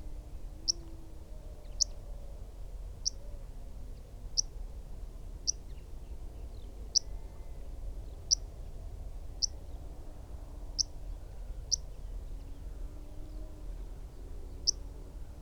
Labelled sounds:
Corn Bunting (Emberiza calandra)